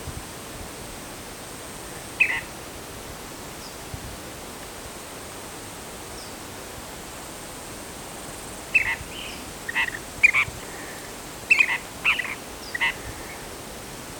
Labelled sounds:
Ash-throated Flycatcher (Myiarchus cinerascens)
- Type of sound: call
- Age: adult
- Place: Arizona (near Oracle), Pinal County, Arizona, United States
- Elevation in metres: 1300
- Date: 2020-06-14 09:00
- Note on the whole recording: No editing but processed in Ocenaudio per Macaulay Library directions. Oracle State Park is in a transition zone between Oak- Woodland and grassland habitat. The bird was in mesquite trees and I initially identified it as a Brown-Crested Flycatcher but an eBird reviewer marked it as unconfirmed